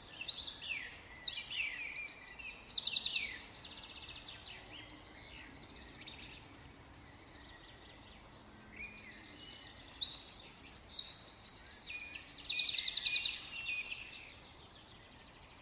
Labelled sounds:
Eurasian Wren (Troglodytes troglodytes)
- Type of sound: song